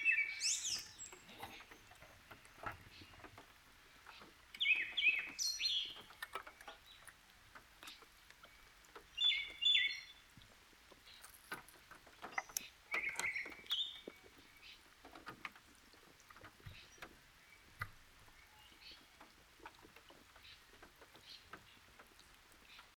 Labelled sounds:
Japanese Thrush (Turdus cardis)
- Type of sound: song